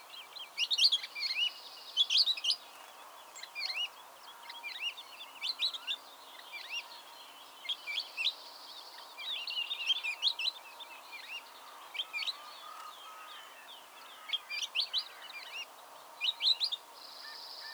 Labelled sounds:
Woodlark (Lullula arborea)